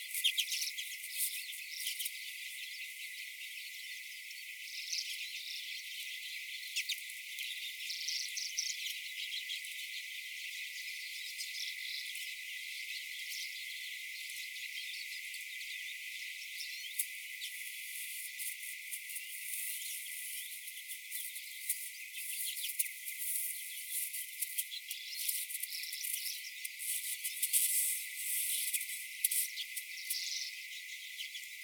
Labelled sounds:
Arctic Redpoll (Acanthis hornemanni)